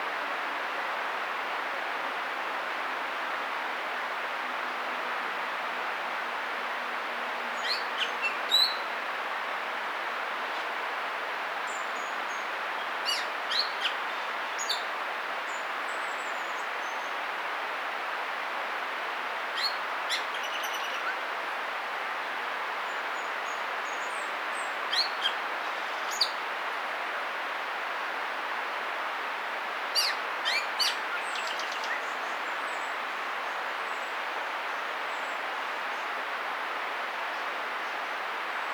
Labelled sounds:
Austral Blackbird (Curaeus curaeus)